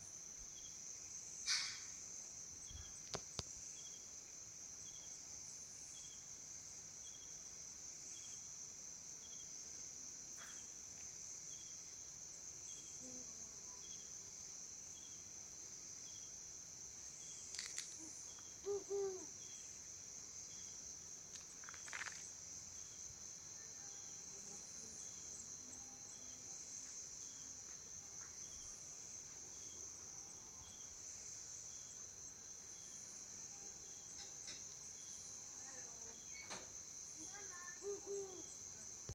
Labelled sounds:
Brown Wood Owl (Strix leptogrammica)
- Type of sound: call